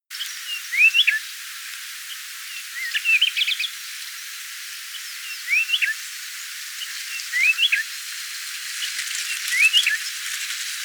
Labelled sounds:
Cape Robin-Chat (Cossypha caffra)
- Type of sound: song
- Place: Banda-cottage, forest edge, agricultur landscape, Mafwemiro forest, Mpwapwa, Dodoma Region, Tanzania
- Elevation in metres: 1864
- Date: 2019-06-17 10:28